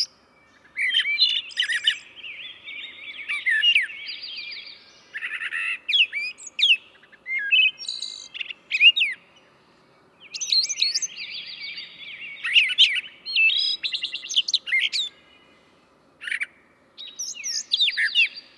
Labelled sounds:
Brown Thrasher (Toxostoma rufum)